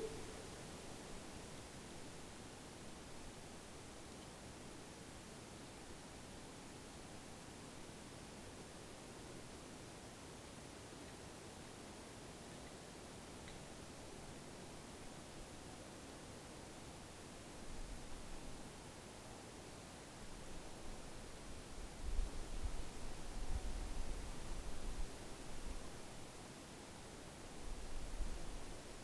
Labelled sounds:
Ural Owl (Strix uralensis)
- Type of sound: male song(compound hooting)